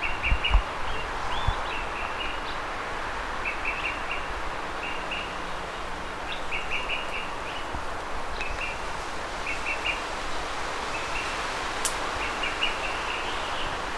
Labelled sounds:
Olive-sided Flycatcher (Contopus cooperi)